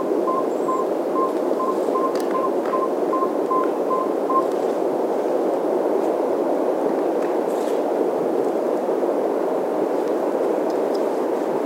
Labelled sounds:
Northern Saw-whet Owl (Aegolius acadicus)